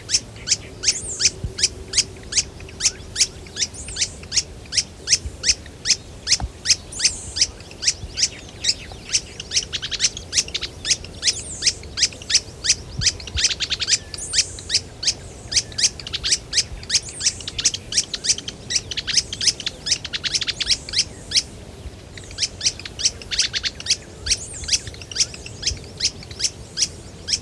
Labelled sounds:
Necklaced Spinetail (Synallaxis stictothorax)
- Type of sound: call